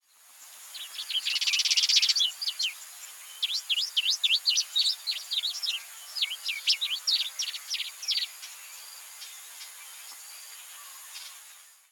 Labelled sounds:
Dusky Warbler (Phylloscopus fuscatus)
- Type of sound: song, subsong
- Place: Phnom Krom rice fields, Cambodia
- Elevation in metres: 10
- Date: 2024-03-29 09:00